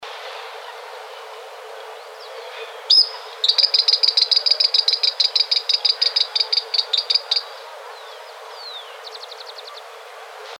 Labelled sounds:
Bogota Rail (Rallus semiplumbeus)
- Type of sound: song
- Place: Humedal Jaboque, Bogotá, Colombia
- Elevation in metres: 2500
- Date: 2022-02-27 09:00